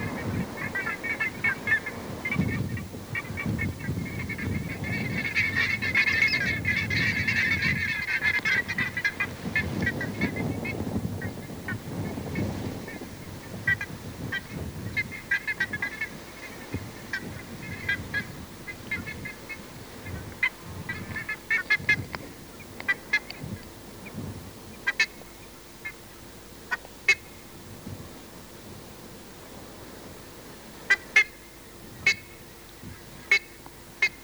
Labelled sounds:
Black-faced Ibis (Theristicus melanopis)
- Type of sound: flight call